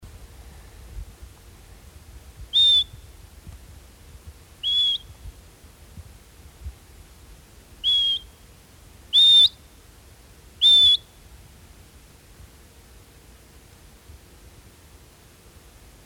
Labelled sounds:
Streak-throated Bush Tyrant (Myiotheretes striaticollis)
- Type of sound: call, song
- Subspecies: striaticollis
- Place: Cesar/Magdalena: 5 km NNW Nabusimake, Sierra Nevada de Santa Marta, Colombia
- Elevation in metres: 2920
- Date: 2007-02-20 06:50
- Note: Grassland with a few scattered bushes. Krabbe (2008) cut 1. Tape reference: A 89-92